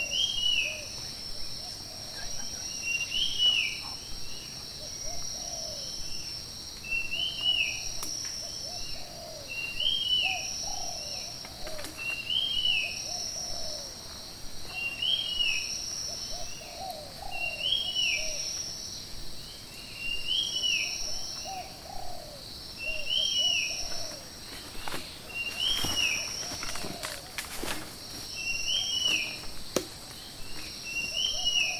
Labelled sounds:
Puff-throated Babbler (Pellorneum ruficeps)
- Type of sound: song